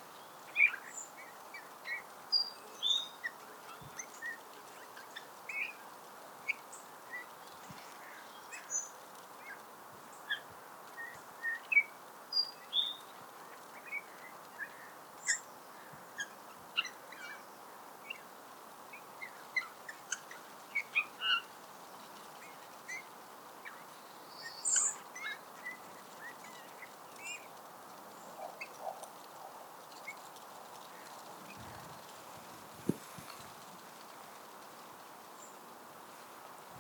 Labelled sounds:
Eurasian Bullfinch (Pyrrhula pyrrhula)